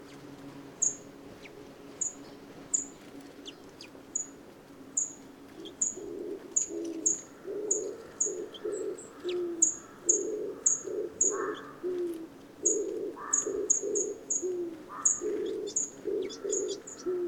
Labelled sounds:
Ashy-throated Warbler (Phylloscopus maculipennis)
- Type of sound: call
- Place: Ghorepani, Nepal
- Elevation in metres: 2900
- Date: 2011-03-27 15:00